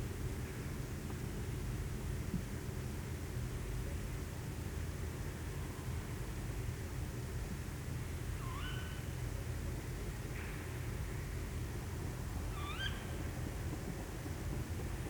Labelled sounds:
Tawny Owl (Strix aluco)